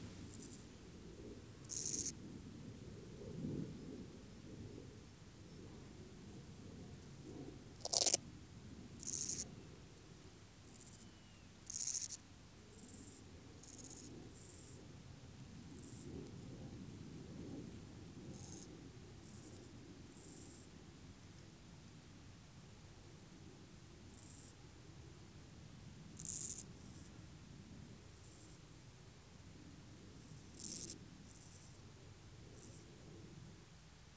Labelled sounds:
Meadow Grasshopper (Pseudochorthippus parallelus)
- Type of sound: calling song, rivalry song
- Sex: male
- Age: adult
- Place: Belgium, Mortehan, Pré aux Charmes
- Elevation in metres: 300
- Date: 1994-08-23
- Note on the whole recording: opn.n.2>3, zon+wind, roep+rivaal na klitteband, 20°C, setting:2